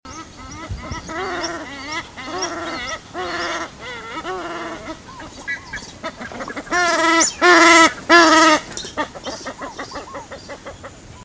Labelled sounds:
Orinoco Goose (Neochen jubata)
- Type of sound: flight call
- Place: Mata la Ramera, Hato el Frio, 5 km W Mantecal, Apure, Venezuela
- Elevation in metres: 84
- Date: 1984-12-11 08:30